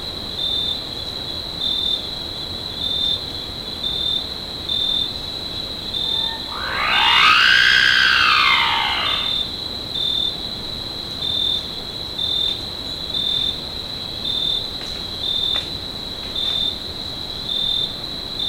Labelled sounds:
Wattled Guan (Aburria aburri)
- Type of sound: song